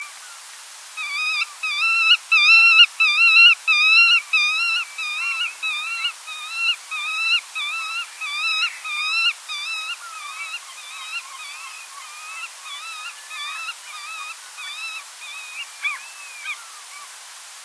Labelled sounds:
Black-tailed Godwit (Limosa limosa)
- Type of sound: call, song
- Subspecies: islandica
- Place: Slettnes wetland, Karlsøy, Troms, Norway
- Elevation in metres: 20
- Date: 2019-05-19 12:00